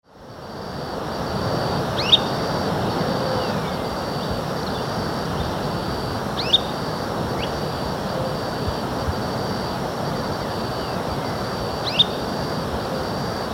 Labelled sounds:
Mottle-backed Elaenia (Elaenia gigas)
- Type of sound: call
- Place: Morona-Santiago: e-slope Cord. de Cutucú: Uuntsuants, Ecuador
- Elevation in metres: 520
- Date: 2002-02-02 09:15